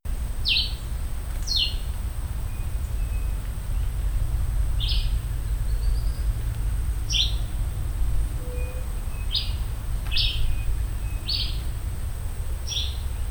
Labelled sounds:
Yellow-green Vireo (Vireo flavoviridis)
- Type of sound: song
- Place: Finca Bayano (La Jagua Marsh), Panama
- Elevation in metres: 0
- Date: 2017-06-05 10:08
- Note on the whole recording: Recording was edited, sound-reduced, and normalized